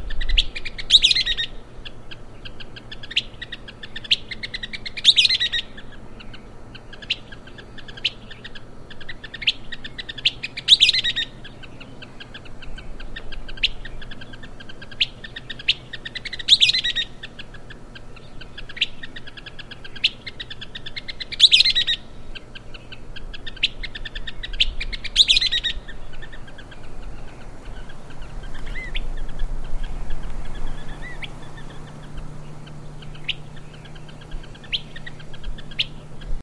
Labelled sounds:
Western Kingbird (Tyrannus verticalis)
- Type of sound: song